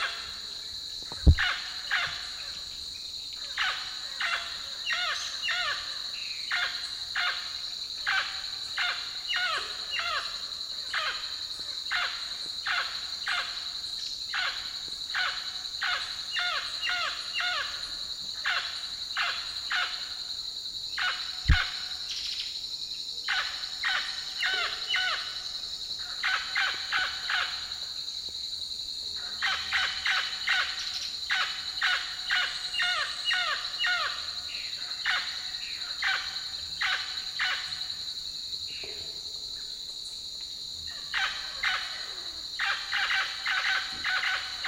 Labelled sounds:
Southern Mealy Amazon (Amazona farinosa)